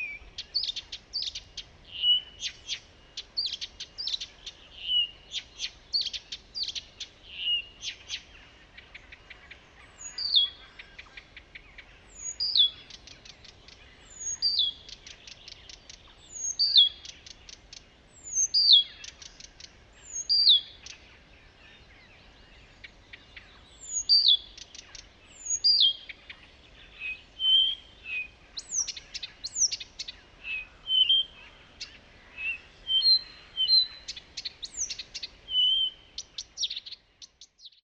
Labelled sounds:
Blyth's Reed Warbler (Acrocephalus dumetorum)
- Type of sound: song